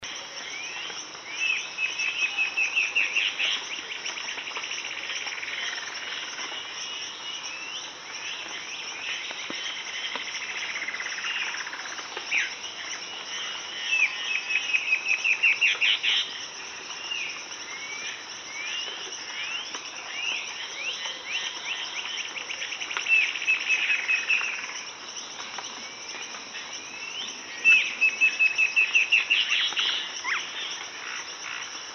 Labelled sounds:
Spix's Warbling Antbird (Hypocnemis striata)
- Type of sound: song
- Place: Parque Nacional da Amazônia, Brazil
- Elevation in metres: 90
- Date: 2000-11-23 05:30
- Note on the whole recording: várzea forest, near igarapé